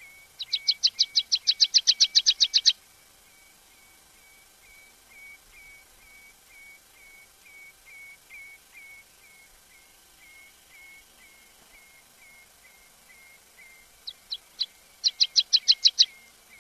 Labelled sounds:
Meadow Pipit (Anthus pratensis)
- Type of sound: song